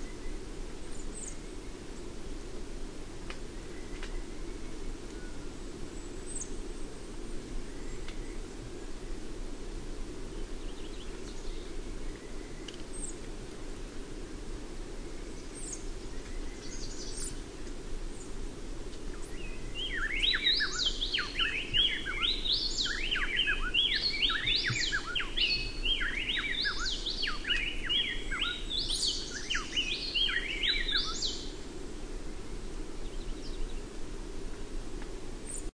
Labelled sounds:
Plain-tailed Wren (Pheugopedius euophrys)